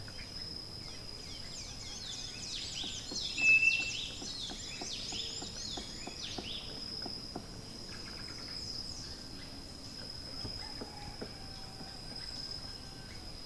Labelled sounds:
Southern Nightingale-Wren (Microcerculus marginatus)
- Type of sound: song